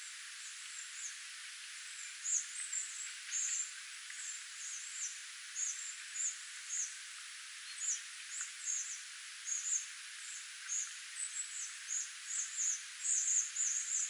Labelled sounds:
Hawfinch (Coccothraustes coccothraustes)
- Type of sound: call